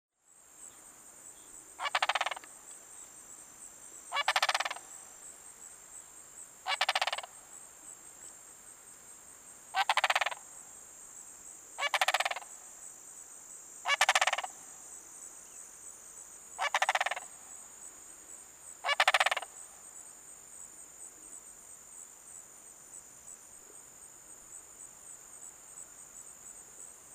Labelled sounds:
Sandhill Crane (Antigone canadensis)
- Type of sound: call, flight call
- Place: River Lakes Conservation Area near Viera, Brevard Co, Florida, United States
- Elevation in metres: 0
- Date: 2018-04-01 09:29
- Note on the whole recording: one was walking my direction calling, a second one flew in while calling landed next to first one, the first one continued calling and also doing a little dancing